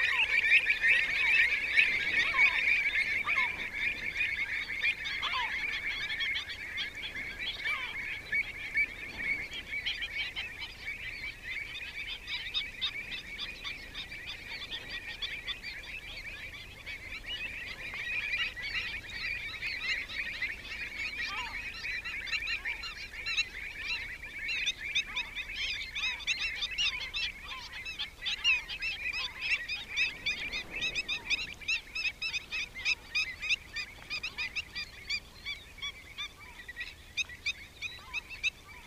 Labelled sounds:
Pied Avocet (Recurvirostra avosetta)
- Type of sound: flight call